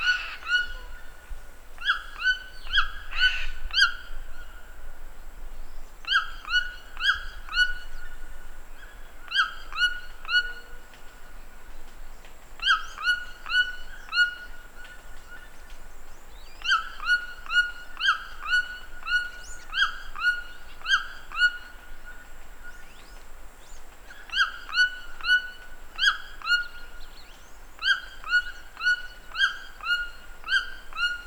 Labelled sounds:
White-throated Toucan (Ramphastos tucanus)
- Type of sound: song